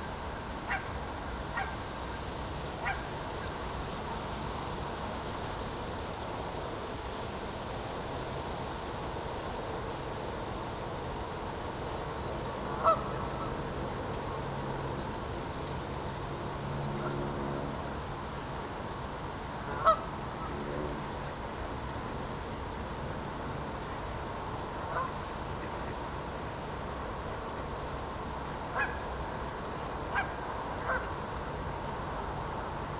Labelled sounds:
Canada Goose (Branta canadensis)